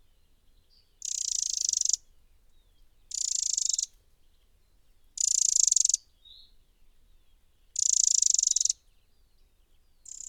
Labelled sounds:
Eurasian Wren (Troglodytes troglodytes)
- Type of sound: call